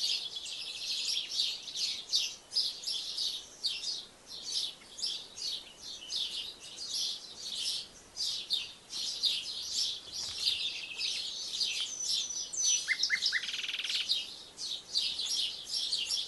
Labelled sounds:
House Sparrow (Passer domesticus)